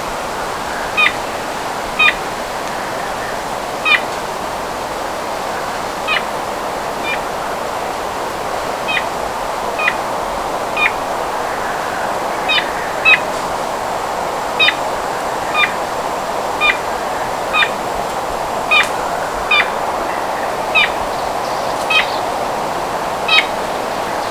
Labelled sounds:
Green-backed Camaroptera (Camaroptera brachyura)
- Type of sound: call